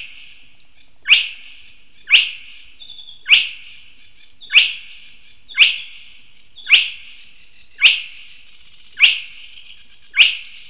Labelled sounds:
Spotted Crake (Porzana porzana)
- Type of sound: song